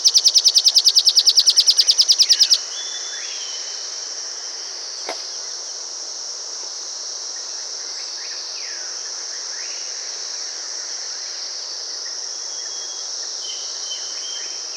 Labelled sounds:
Beautiful Nuthatch (Sitta formosa)
- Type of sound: song